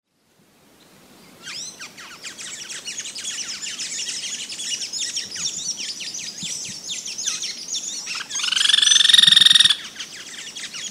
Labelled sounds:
Scarlet-backed Woodpecker (Veniliornis callonotus)
- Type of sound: song
- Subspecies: major
- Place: Reserva Natural La Ceiba (Zapotillo - Loja) Cabeza de Toro, Ecuador
- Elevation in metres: 460
- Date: 2014-09-04 08:00